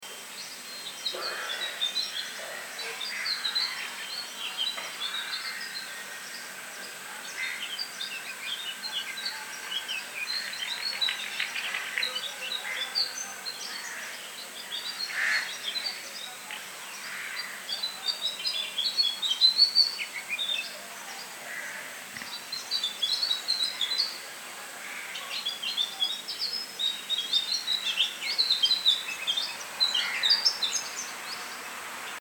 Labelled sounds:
Olive Sunbird (Cyanomitra olivacea)
- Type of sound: song
- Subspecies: granti
- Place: Wete, North Pemba Region, Tanzania
- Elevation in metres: 10
- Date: 2017-10-20 06:24